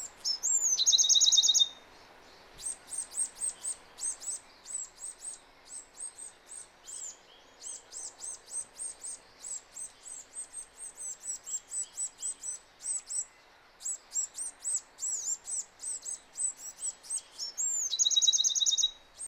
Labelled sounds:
Bewick's Wren (Thryomanes bewickii)